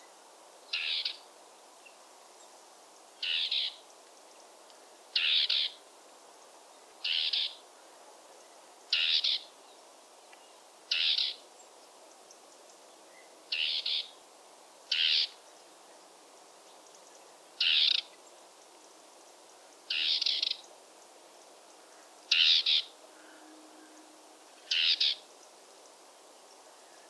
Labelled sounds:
Dartford Warbler (Curruca undata)
- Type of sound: call
- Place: Campénéac, Morbihan, Bretagne, France
- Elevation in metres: 130
- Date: 2020-11-27 13:30
- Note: Wildtronics + Tascam DR05